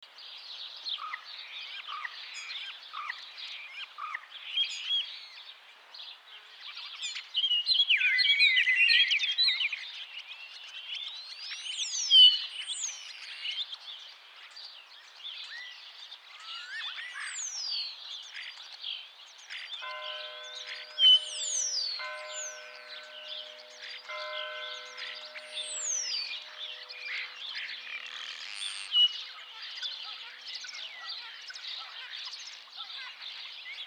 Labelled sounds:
Common Starling (Sturnus vulgaris)
- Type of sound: begging call, imitation, song
- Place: Hagenheim, Hofstetten, Landsberg am Lech, Oberbayern, Bayern, Germany
- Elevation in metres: 700
- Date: 2019-05-09 08:37